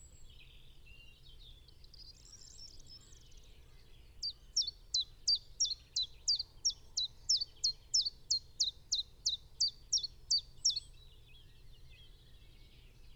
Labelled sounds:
Common Chiffchaff (Phylloscopus collybita)
- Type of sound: song